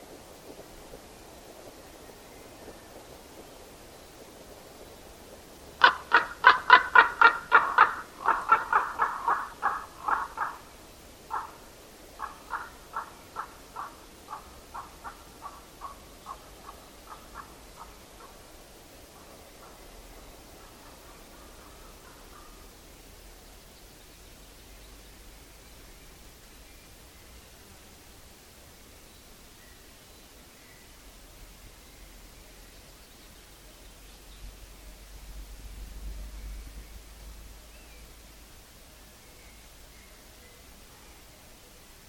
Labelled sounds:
Northern Raven (Corvus corax)
- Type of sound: call